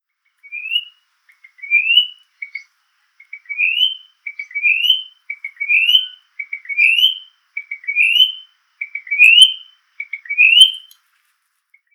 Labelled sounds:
White-browed Robin-Chat (Cossypha heuglini)
- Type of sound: call
- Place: Makhado (near Louis Trichardt), Far North, Limpopo, South Africa
- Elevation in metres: 950
- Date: 2019-10-13 06:30